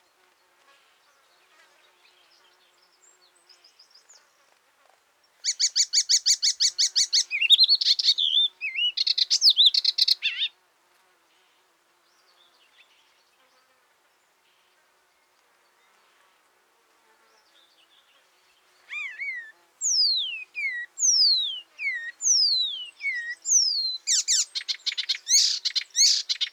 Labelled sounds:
Icterine Warbler (Hippolais icterina)
- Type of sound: song